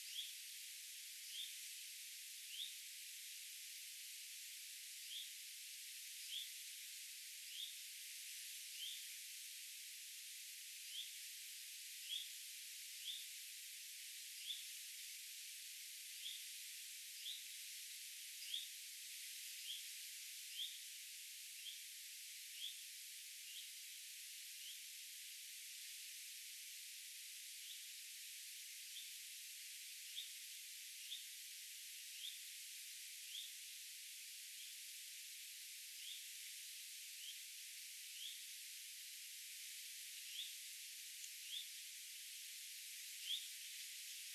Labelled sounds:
Common Chiffchaff (Phylloscopus collybita)
- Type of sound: call